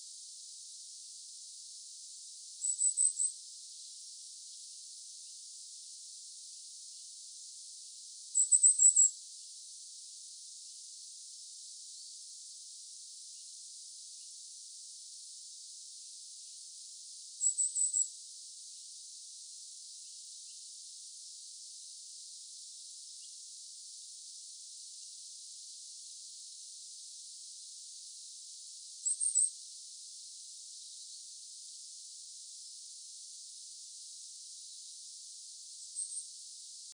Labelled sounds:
Coal Tit (Periparus ater)
- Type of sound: call